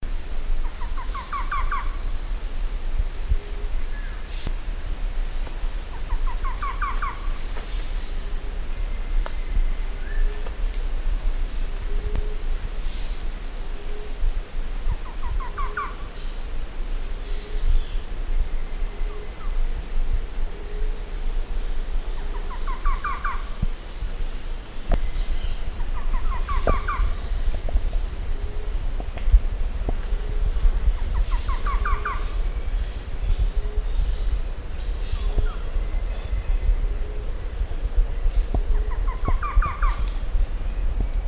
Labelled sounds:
Orange-breasted Trogon (Harpactes oreskios)
- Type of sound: song
- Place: KM 16-18, Kaengkrachan NP, Thailand
- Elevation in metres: 380
- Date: 2016-07-20 09:00